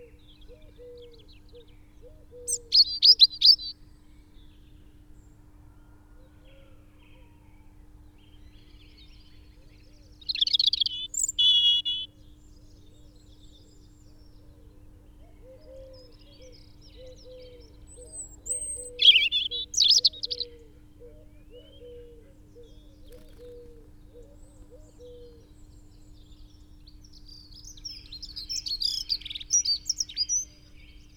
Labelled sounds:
European Robin (Erithacus rubecula)
- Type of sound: song